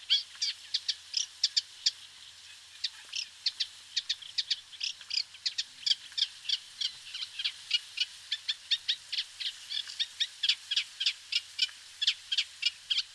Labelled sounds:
Eurasian Reed Warbler (Acrocephalus scirpaceus)
- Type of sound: song